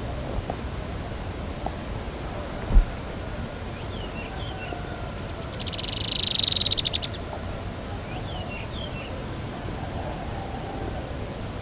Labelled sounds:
Rusty-vented Canastero (Asthenes dorbignyi)